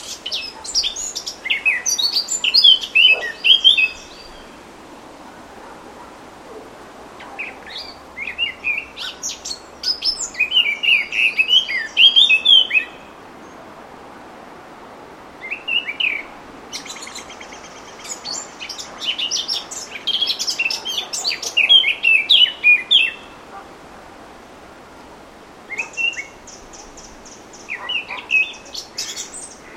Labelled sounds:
Eurasian Blackcap (Sylvia atricapilla)
- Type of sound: song